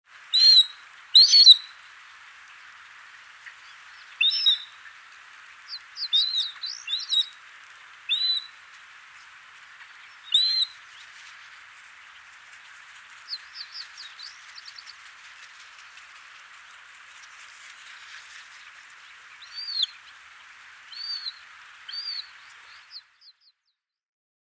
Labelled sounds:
Western Marsh Harrier (Circus aeruginosus)
- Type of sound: begging call
- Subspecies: aeruginosus
- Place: powiat grodziski, Mazowieckie, Poland
- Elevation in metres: 110
- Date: 2021-04-26 06:00